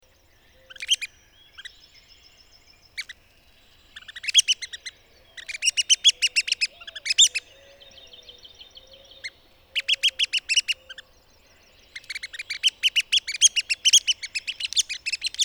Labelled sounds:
Red-cockaded Woodpecker (Leuconotopicus borealis)
- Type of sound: call
- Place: Three Lakes WMA, Prairie Lakes Unit, Osceola Co., Florida, United States
- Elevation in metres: 20
- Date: 2012-05-21 06:40
- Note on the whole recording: natural vocalizations; calls from a lone male bird in pine-palmetto savannah